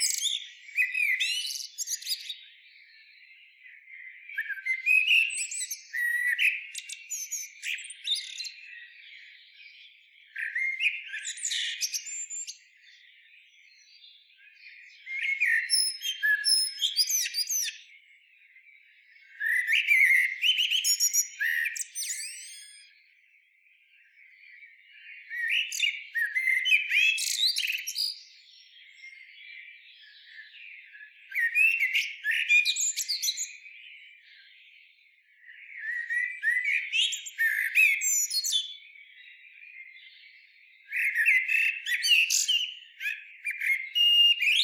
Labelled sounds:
Common Blackbird (Turdus merula)
- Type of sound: song